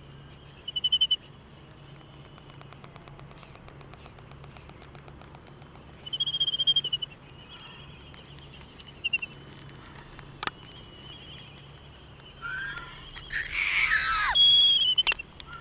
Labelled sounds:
Laysan Albatross (Phoebastria immutabilis)